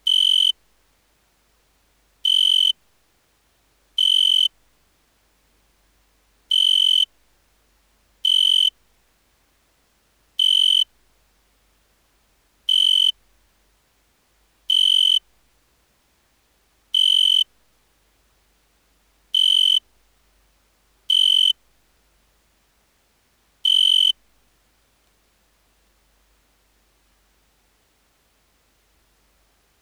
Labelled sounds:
Tree Cricket (Oecanthus pellucens)
- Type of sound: calling song